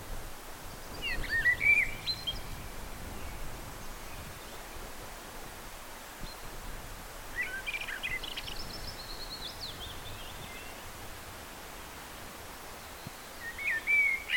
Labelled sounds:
Common Blackbird (Turdus merula)
- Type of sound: song